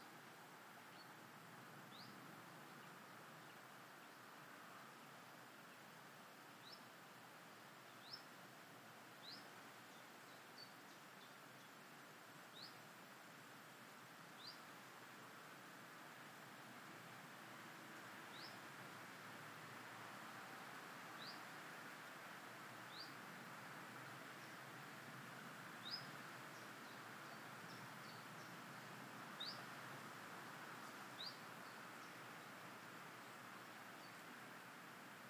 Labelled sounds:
Common Chiffchaff (Phylloscopus collybita)